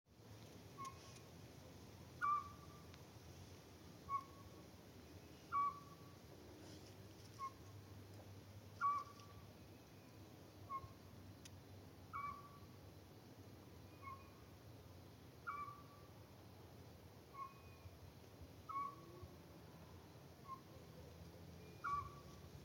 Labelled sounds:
Eurasian Scops Owl (Otus scops)
- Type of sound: call, song
- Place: Tal El, Israel
- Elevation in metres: 100
- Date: 2023-05-01 21:00